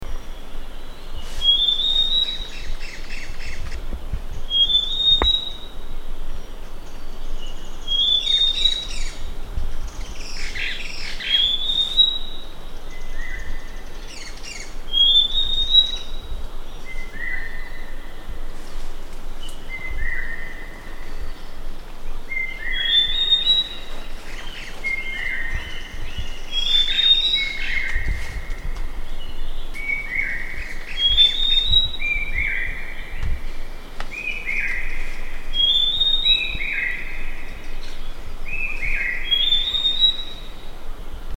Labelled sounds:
Large Niltava (Niltava grandis)
- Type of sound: song
- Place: Eaglenest Wildlife Sanctuary, Arunachal Pradesh, India
- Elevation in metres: 1600
- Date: 2012-04-24 10:15